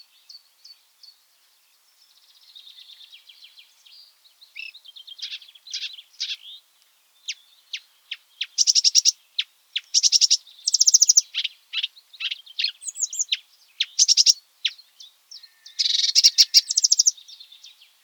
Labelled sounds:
Marsh Warbler (Acrocephalus palustris)
- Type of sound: song
- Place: Bernissart, Hainaut, Wallonie, Belgium
- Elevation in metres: 20
- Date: 2020-06-10 10:00